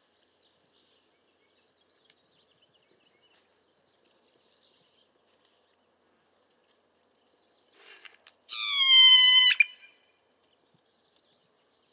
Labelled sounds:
Great-tailed Grackle (Quiscalus mexicanus)